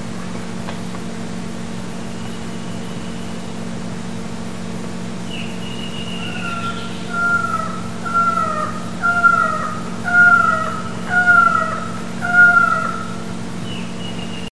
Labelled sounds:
Slaty-backed Forest Falcon (Micrastur mirandollei)
- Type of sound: song